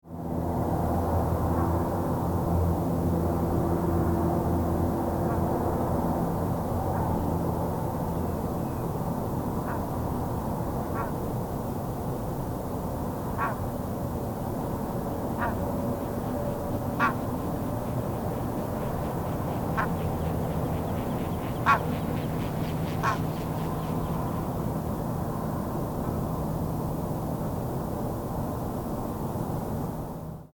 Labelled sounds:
Barnacle Goose (Branta leucopsis)
- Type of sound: nocturnal flight call
- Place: Helsinki, Helsinki, Uusimaa, Finland
- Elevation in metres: 40
- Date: 2020-04-23 00:49